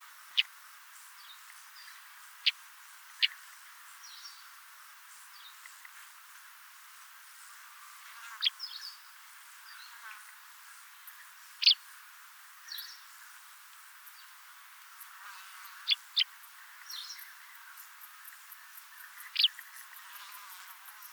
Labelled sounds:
Pied Wheatear (Oenanthe pleschanka)
- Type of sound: call
- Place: Somova, Comuna Somova, Județul Tulcea, Romania
- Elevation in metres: 110
- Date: 2014-06-22 10:00